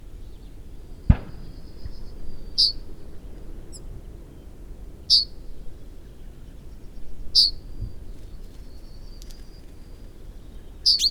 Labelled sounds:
Yellowhammer (Emberiza citrinella)
- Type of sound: call
- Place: Ryedale (near West Lutton), North Yorkshire, England, United Kingdom
- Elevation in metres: 100
- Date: 2013-03-17 09:00
- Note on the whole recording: Yellowhammer call ... not filtered ... parabolic ... bird calls a few times then flies off ... then ... chaffinch song